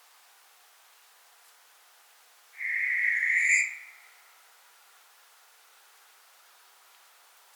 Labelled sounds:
Western Barn Owl (Tyto alba)
- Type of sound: flight call
- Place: Ida Gerhard, Netherlands
- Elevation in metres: 10
- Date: 2021-09-18 03:20